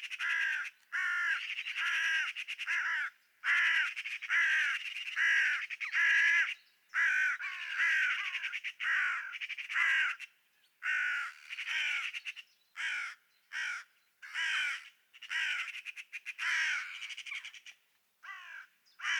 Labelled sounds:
Eurasian Magpie (Pica pica)
- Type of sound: call